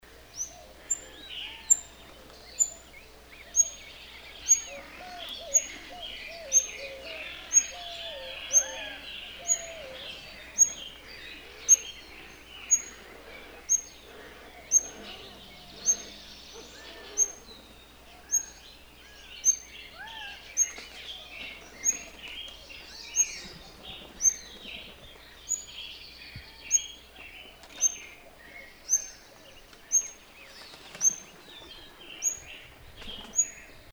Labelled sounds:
Blue-throated Mountaingem (Lampornis clemenciae)
- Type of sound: song
- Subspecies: bessophilus
- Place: Portal, Arizona, United States
- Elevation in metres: 1400
- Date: 2009-05-23 05:33